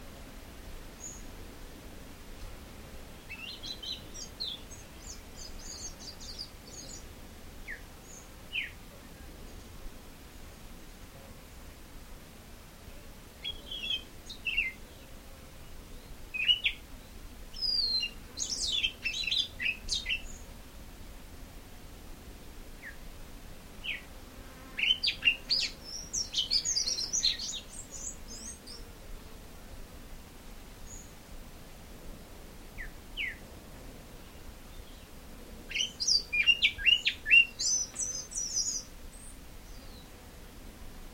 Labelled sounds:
Yellow-legged Thrush (Turdus flavipes)
- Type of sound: song
- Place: Colombia Ocaña, Agua de la Virgen, Cerro de la virgen, Norte de Santander, Colombia
- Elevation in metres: 1600
- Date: 2005-07-28 9:36